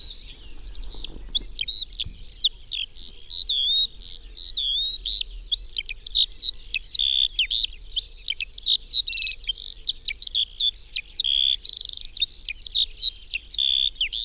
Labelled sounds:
Eurasian Skylark (Alauda arvensis)
- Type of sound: song
- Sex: male
- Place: Ryedale District (near Helperthorpe), North Yorkshire, England, United Kingdom
- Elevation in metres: 80
- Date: 2011-06-26 05:26
- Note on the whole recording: Skylark song ... not filtered ... parabolic ... bird singing from a post